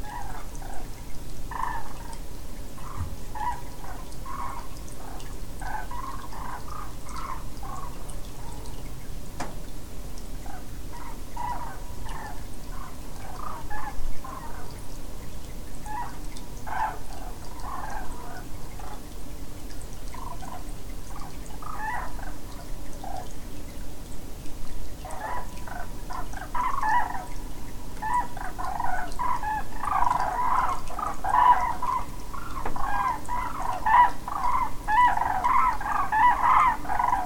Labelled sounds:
Common Crane (Grus grus)